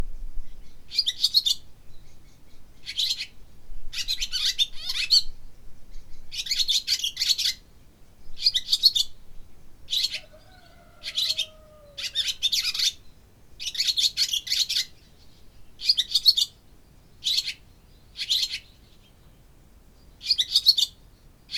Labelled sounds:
Barn Swallow (Hirundo rustica)
- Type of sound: call
- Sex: male
- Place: Ryedale District (near Helperthorpe), North Yorkshire, England, United Kingdom
- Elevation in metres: 80
- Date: 2011-08-02 06:30
- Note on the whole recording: Barn swallow calls ... not filtered ... open mics